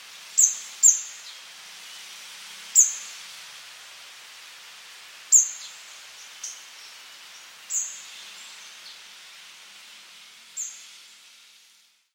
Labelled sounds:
Scarlet-backed Flowerpecker (Dicaeum cruentatum)
- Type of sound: call